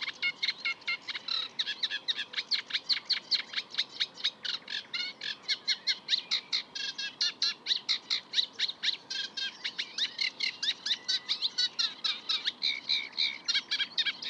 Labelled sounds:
Eurasian Reed Warbler (Acrocephalus scirpaceus)
- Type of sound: song